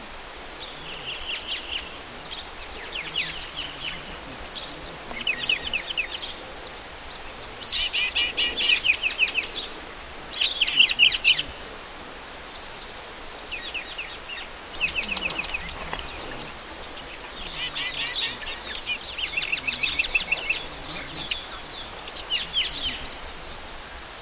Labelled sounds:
Red-fronted Rosefinch (Carpodacus puniceus)
- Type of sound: call, song
- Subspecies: longirostris
- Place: Kanda Shan Pass, Qinghai, China
- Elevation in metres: 4300
- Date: 2014-07-07 08:00